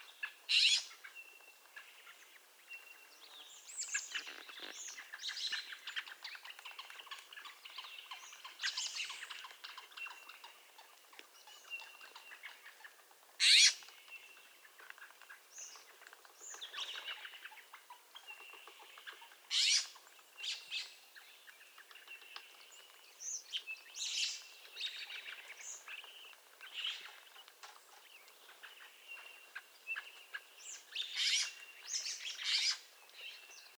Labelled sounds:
Woodhouse's Scrub Jay (Aphelocoma woodhouseii)
- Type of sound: call